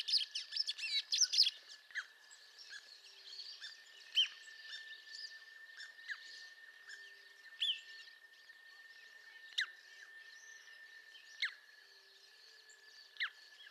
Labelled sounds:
Bolivian Blackbird (Oreopsar bolivianus)